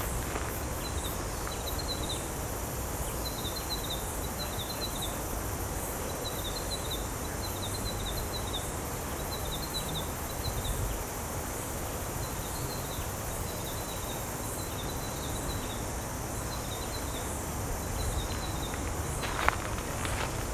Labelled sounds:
Grey Gerygone (Gerygone igata)
- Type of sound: song
- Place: Christchurch, Christchurch City Council, Canterbury, New Zealand
- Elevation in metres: 10
- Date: 2024-03-08 15:33